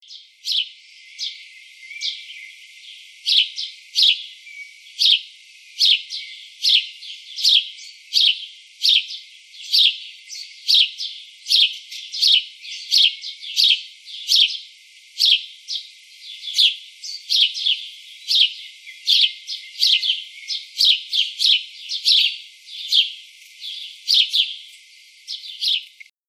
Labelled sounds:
House Sparrow (Passer domesticus)
- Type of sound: call
- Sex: male
- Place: Ravensburg (near Schlier), Tübingen, Baden-Wurttemberg, Germany
- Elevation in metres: 600
- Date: 2013-06-04 08:30